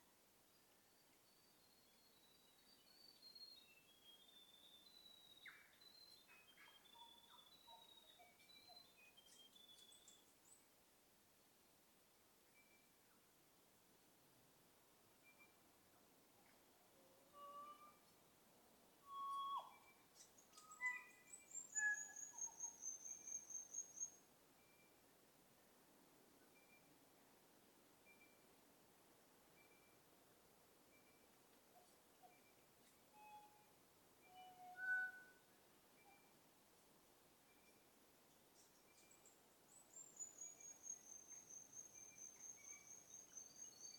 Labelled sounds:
North Island Kokako (Callaeas wilsoni)
- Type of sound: song